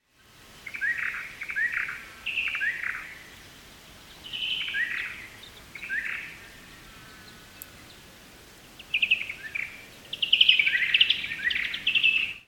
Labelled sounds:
Fuscous Honeyeater (Ptilotula fusca)
- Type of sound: call
- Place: Capertee Valley, NSW, Australia
- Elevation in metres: 400
- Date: 2013-08-31 11:00